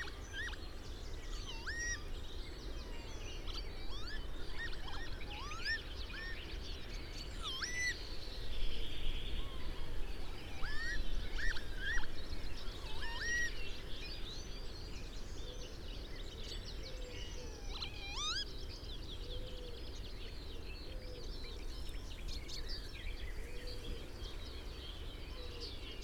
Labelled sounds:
Northern Lapwing (Vanellus vanellus)
- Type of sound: song